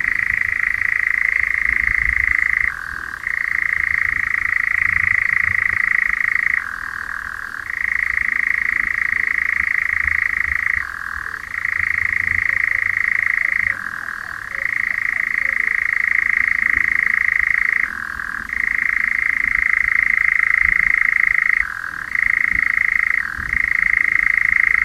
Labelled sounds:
European Nightjar (Caprimulgus europaeus)